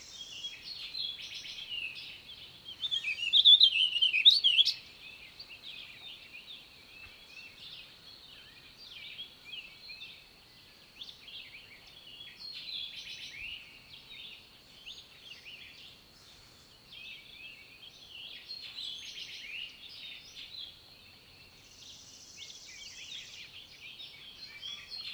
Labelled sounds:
Warbling Vireo (Vireo gilvus)
- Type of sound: song
- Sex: male
- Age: adult
- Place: Smith Bay, Land Between the Lakes, Lyon County, Kentucky, United States
- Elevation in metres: 110
- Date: 2023-05-25 07:30
- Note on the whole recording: Male singing from nest while incubating